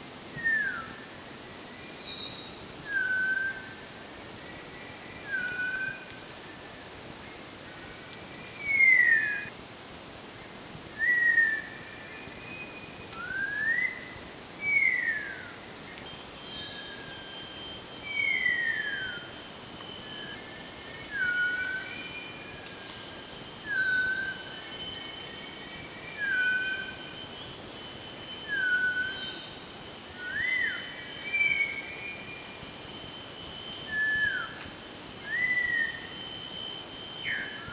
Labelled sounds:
Rufous-tailed Shama (Copsychus pyrropygus)
- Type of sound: song